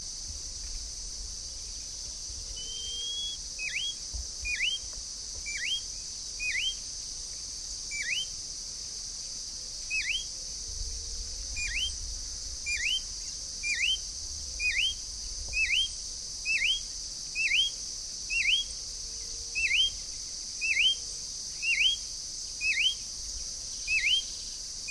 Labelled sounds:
Green-backed Becard (Pachyramphus viridis)
- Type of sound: song
- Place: Brazil Reserva Ecológica de Guapiaçu, RJ, Brazil
- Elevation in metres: 30
- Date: 2011-04-23 09:52